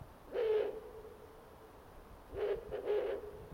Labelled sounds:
Ural Owl (Strix uralensis)
- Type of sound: song
- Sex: male
- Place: Rybnik, Rybnik, Śląskie, Poland
- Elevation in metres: 280
- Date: 2021-04-07 20:30
- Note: The same individual as XC642481